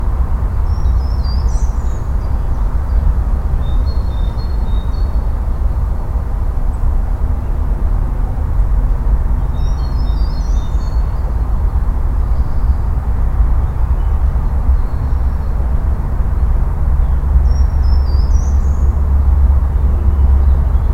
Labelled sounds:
Short-toed Treecreeper (Certhia brachydactyla)
- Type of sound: song
- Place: Dziki Park Angielski na Gocławiu (near Warszawa), Warszawa, Mazowieckie, Poland
- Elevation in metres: 80
- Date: 2021-05-11 07:00